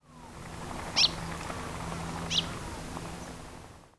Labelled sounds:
Common Chaffinch (Fringilla coelebs)
- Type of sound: call
- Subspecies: spodiogenys
- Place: Tinja, Gouvernorat de Bizerte, Tunisia
- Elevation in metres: 0
- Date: 2016-02-02 14:30